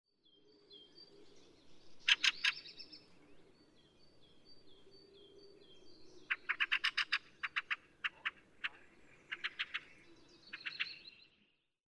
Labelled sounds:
Fieldfare (Turdus pilaris)
- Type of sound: call
- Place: Bokiny, Podlaskie Voivodeship, Poland
- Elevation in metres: 120
- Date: 2016-05-08 18:00
- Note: habitat: rural area